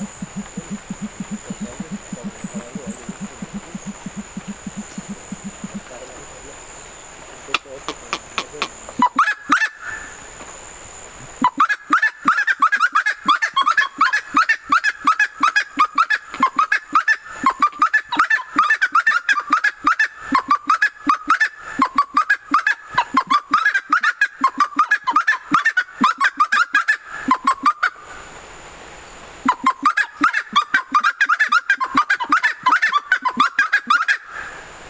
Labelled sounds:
Russet-naped Wood Rail (Aramides albiventris)
- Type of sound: call, song
- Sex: female, male
- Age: adult
- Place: Cureña, Sarapiqui, Heredia Province, Costa Rica
- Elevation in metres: 280
- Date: 2024-02-08 07:30